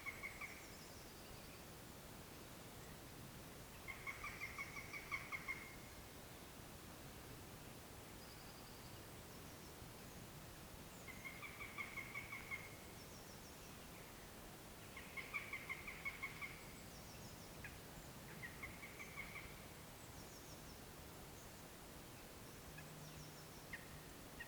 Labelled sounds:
Eurasian Jay (Garrulus glandarius)